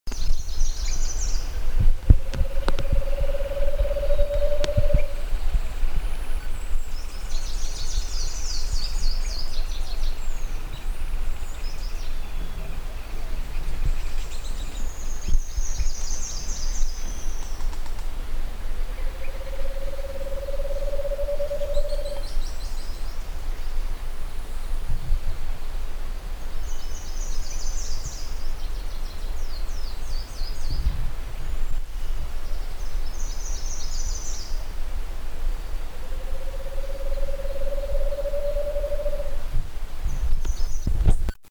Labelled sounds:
Scaled Antpitta (Grallaria guatimalensis)
- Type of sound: song
- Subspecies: regulus
- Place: Mindo, Pichincha, Ecuador
- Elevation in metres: 1300
- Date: 2003-01-26 8:00